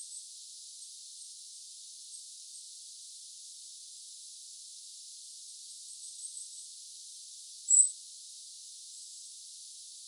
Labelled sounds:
Goldcrest (Regulus regulus)
- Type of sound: call